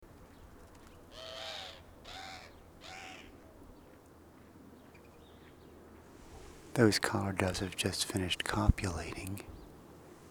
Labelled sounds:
Eurasian Collared Dove (Streptopelia decaocto)
- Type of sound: call
- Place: Lafayette, Boulder, Colorado, United States
- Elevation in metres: 1600
- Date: 2014-01-24 00:00
- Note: The birds have just finished copulation. One or both birds call loudly, then you can hear the faint sound of their wings as they fly off